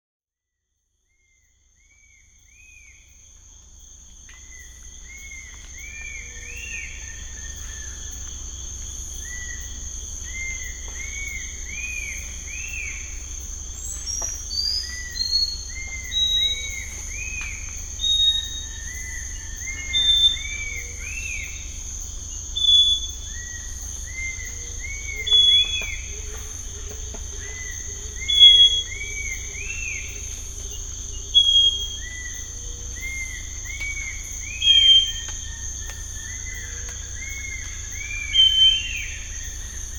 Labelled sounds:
Southern Nightingale-Wren (Microcerculus marginatus)
- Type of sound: song
- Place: Orellana: Right (s) bank of Río Napo at Pompeya, Ecuador
- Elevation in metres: 260
- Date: 2007-08-28 07:30